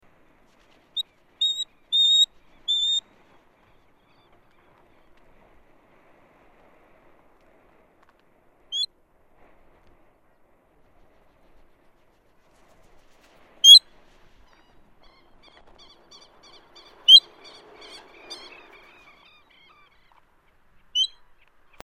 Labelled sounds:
Magellanic Oystercatcher (Haematopus leucopodus)
- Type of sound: call
- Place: Laguna Verde, Porvenir, XII Region, Chile
- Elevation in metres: 60
- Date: 2011-10-26 07:40
- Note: natural vocalization; calls from one of a pair of birds